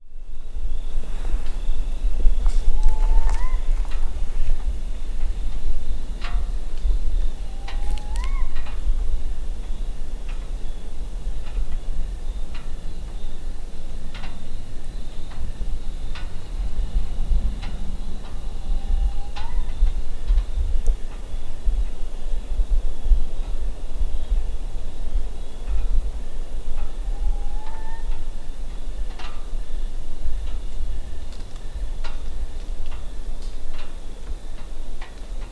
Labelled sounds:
Northern Saw-whet Owl (Aegolius acadicus)
- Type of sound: alarm call, call
- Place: San Rafael Mountains, Santa Barbara County, California, United States
- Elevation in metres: 950
- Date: 2017-11-25 22:17
- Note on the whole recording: Response to playback of Northern Saw-whet Owl. Two heavily filtered versions of this recording are XC395800 and XC395799